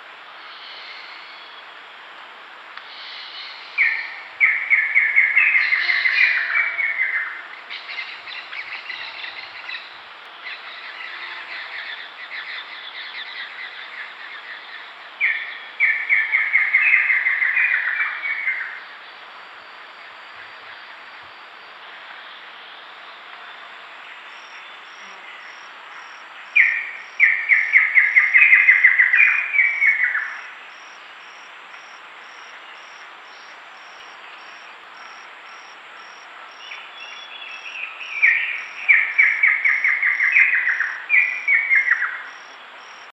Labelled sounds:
White-lined Antbird (Myrmoborus lophotes)
- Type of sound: song